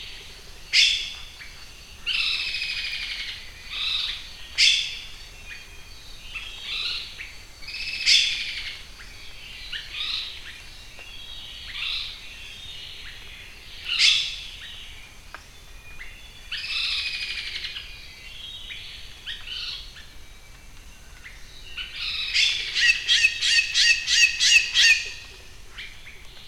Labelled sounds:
Unicolored Jay (Aphelocoma unicolor)
- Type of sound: call
- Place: Valle Nacional road, Oaxaca, Mexico
- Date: 2003-04-16 08:45
- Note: ID certainty 100%. (Archiv. tape 168 side A track 25 seq. B)